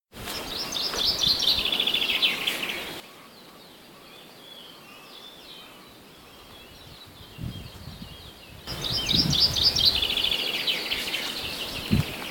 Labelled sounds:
Common Chaffinch (Fringilla coelebs)
- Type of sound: song
- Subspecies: moreletti
- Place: Flores, Açores, Portugal
- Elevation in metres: 260
- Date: 2016-07-04 14:00